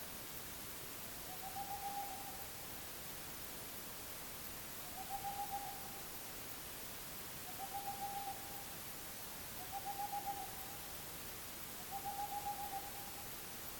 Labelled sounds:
Boreal Owl (Aegolius funereus)
- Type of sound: song